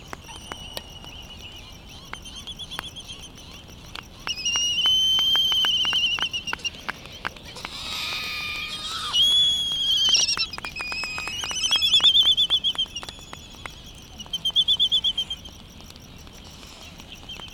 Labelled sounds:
Laysan Albatross (Phoebastria immutabilis)